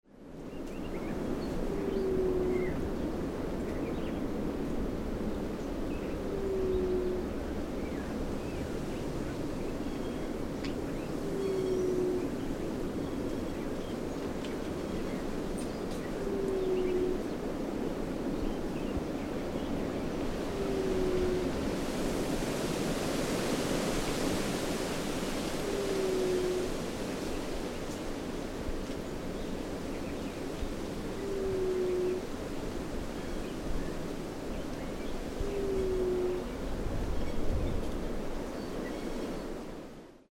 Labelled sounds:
Key West Quail-Dove (Geotrygon chrysia)
- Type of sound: call
- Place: Eleuthera Island, Bahamas
- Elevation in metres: 40
- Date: 2010-03-04